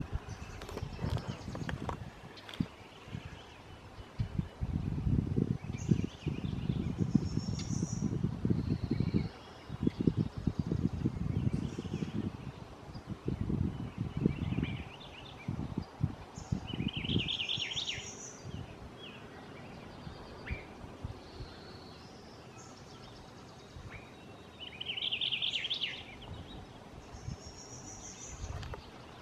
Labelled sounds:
Prairie Warbler (Setophaga discolor)
- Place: San Francisco Peninsula (near San Gregorio), San Mateo County, California, United States
- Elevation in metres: 10
- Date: 2020-06-12 09:00
- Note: Unedited version of original to indicate spacing